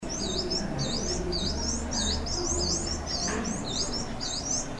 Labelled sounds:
Hooded Mountain Tanager (Buthraupis montana)
- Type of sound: song
- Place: San Bernardo (Cundinamarca), Colombia
- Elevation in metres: 2500
- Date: 2008-08-03 06:28